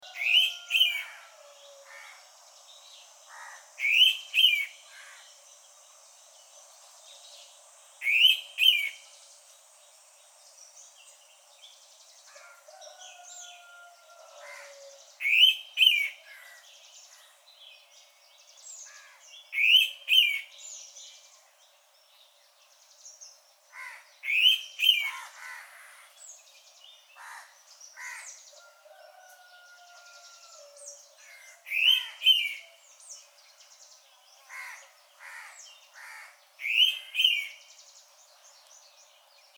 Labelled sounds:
Indian Pitta (Pitta brachyura)
- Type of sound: call, song
- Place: Aldona, North Goa, Goa, India
- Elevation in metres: 0
- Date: 2012-05-26 08:28